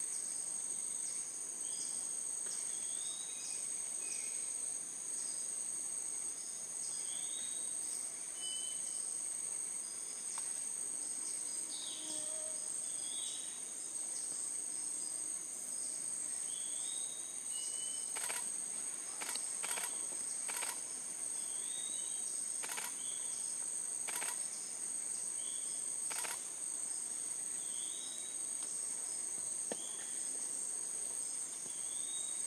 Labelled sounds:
Crested Eagle (Morphnus guianensis)
- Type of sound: call